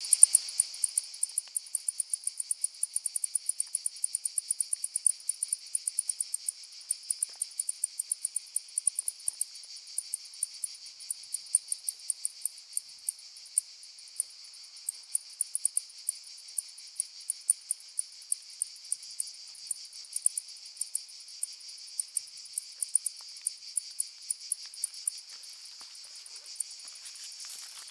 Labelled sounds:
Decticus albifrons
- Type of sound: calling song
- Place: Arrondissement d'Istres (near Saint-Chamas), Bouches-du-Rhone, Provence-Alpes-Côte d'Azur, France
- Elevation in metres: 0
- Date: 2021-08-06 12:00